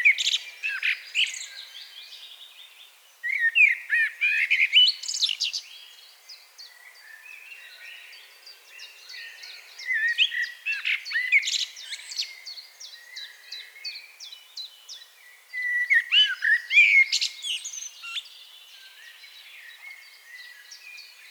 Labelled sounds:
Common Blackbird (Turdus merula)
- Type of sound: song